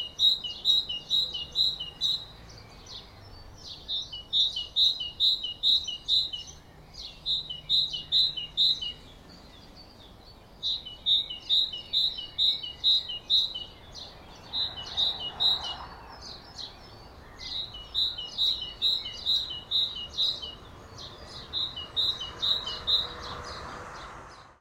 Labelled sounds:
Great Tit (Parus major)
- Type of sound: song